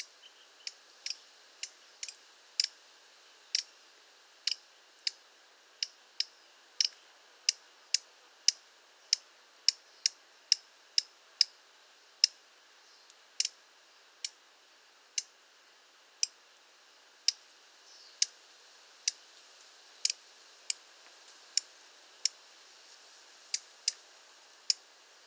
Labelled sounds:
Brown-flanked Bush Warbler (Horornis fortipes)
- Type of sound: call